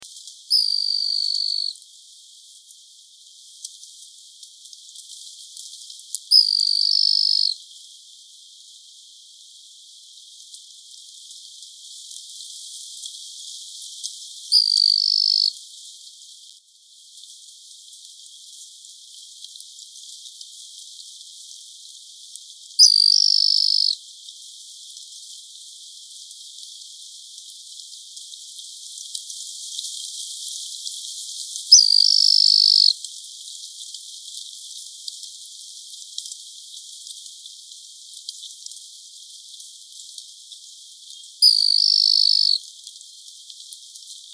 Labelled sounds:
Slender-billed Inezia (Inezia tenuirostris)
- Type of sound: song
- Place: near Barquisimeto, Lara, Venezuela
- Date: 2007-01-14 13:20